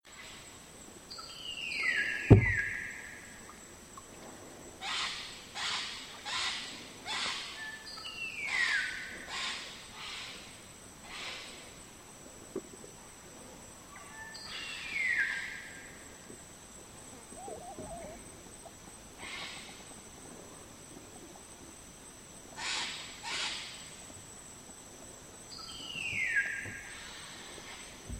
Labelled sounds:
Long-tailed Myna (Mino kreffti)
- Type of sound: call
- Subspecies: kreffti
- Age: adult
- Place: Isaisao Resort near Suavanao, Isabel Province, Solomon Islands
- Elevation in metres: 40
- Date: 2014-09-17 18:30
- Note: Dusk vocalizations at Isaisao